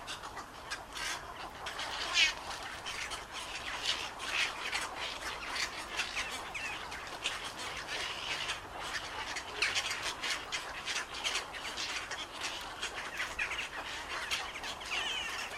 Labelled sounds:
Western Cattle Egret (Bubulcus ibis)
- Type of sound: call